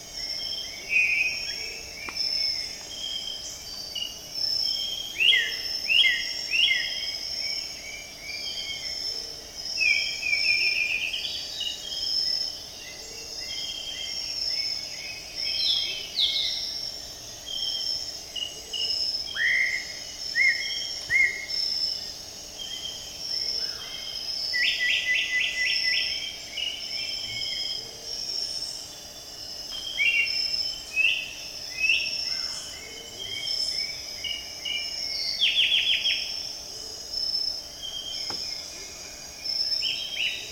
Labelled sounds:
Lawrence's Thrush (Turdus lawrencii)